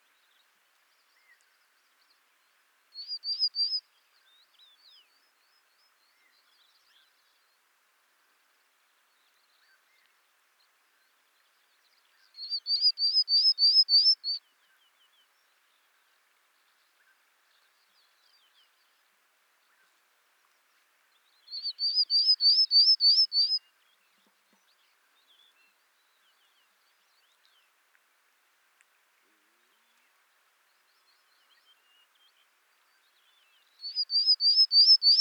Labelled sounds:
Rosy Pipit (Anthus roseatus)
- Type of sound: song